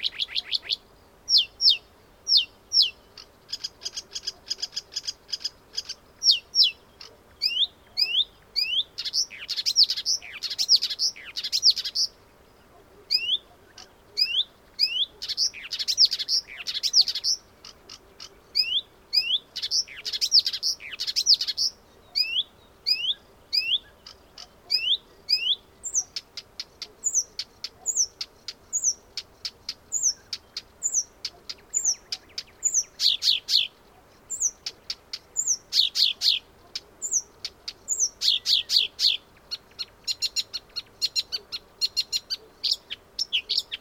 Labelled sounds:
Blyth's Reed Warbler (Acrocephalus dumetorum)
- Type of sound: song